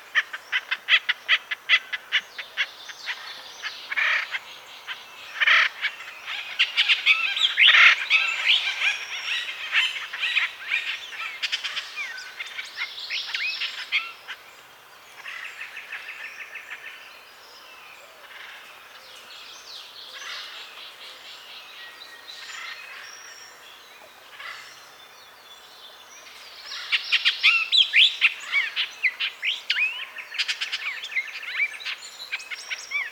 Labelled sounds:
Bullock's Oriole (Icterus bullockii)